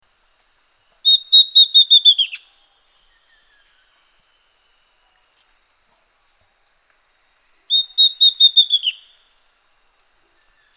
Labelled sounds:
Southern Chestnut-tailed Antbird (Sciaphylax hemimelaena)
- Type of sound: song
- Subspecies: hemimelaena
- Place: Explorer's Inn, Tambopata, Peru
- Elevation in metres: 150
- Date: 2011-04-10 06:10